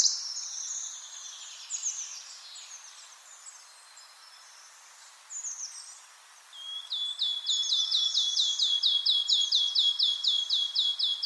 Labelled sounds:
Wood Warbler (Phylloscopus sibilatrix)